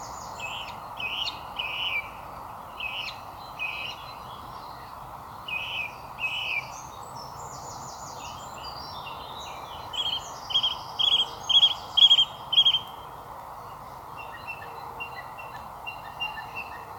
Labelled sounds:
Song Thrush (Turdus philomelos)
- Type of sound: song
- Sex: male
- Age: adult
- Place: Arrondissement Antwerpen (near Schoten), Antwerpen, Vlaams Gewest, Belgium
- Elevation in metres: 10
- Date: 2019-04-28 12:22